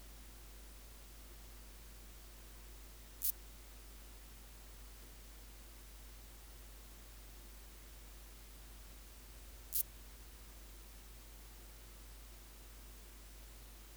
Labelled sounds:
Bei-Bienko's Bush-cricket (Yersinella beybienkoi)
- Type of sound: calling song